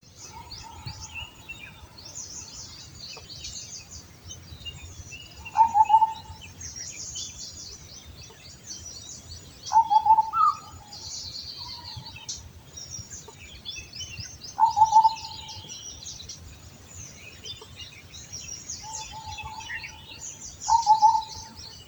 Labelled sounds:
Indian Scimitar Babbler (Pomatorhinus horsfieldii)
- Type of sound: call
- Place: Bengaluru, Bangalore Urban, Karnataka, India
- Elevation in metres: 850
- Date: 2021-04-05 08:00
- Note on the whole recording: Original recording , normalized to -3db